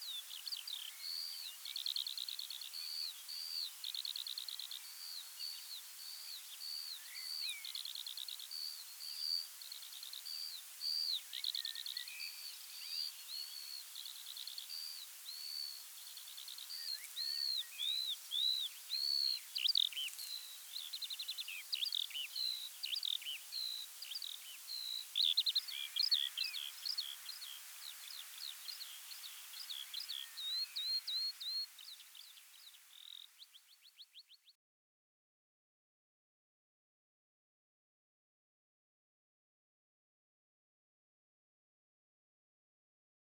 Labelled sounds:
Eurasian Skylark (Alauda arvensis)
- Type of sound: song